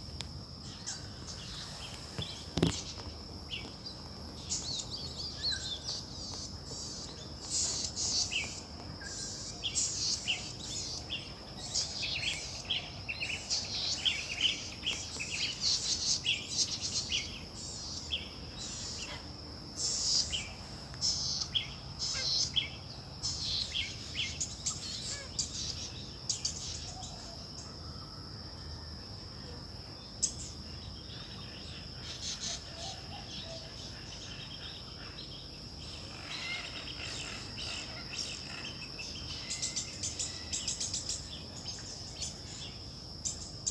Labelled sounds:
Golden-headed Cisticola (Cisticola exilis)